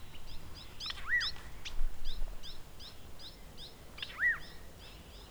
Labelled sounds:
Black-backed Puffback (Dryoscopus cubla)
- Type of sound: song
- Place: Mpala Safari Lodge, South Africa
- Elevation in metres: 360
- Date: 2018-11-12 06:47